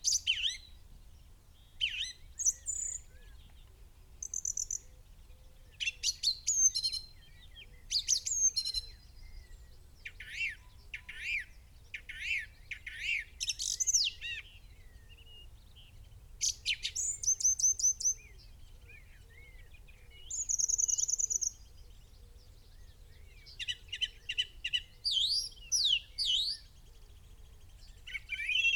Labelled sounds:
Song Thrush (Turdus philomelos)
- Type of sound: song